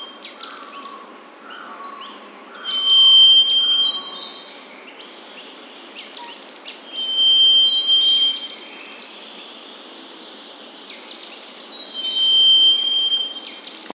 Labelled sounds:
Green Cochoa (Cochoa viridis)
- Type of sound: song